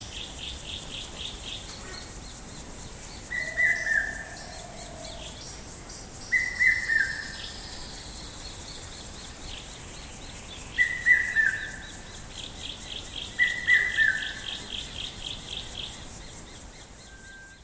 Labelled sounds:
Buff-throated Apalis (Apalis rufogularis)
- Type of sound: song
- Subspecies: nigrescens
- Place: Mabira Forest Reserve (The Rain Forest Lodge), Buikwe district, Uganda
- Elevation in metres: 1300
- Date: 2013-06-15 15:30